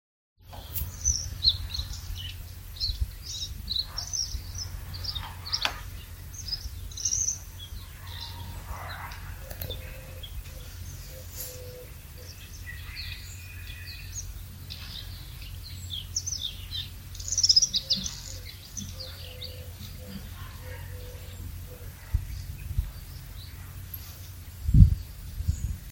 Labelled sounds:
Bluethroat (Luscinia svecica)
- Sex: male
- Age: adult
- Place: Cacia, Aveiro, Aveiro, Portugal
- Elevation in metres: 0
- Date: 2021-09-17 11:00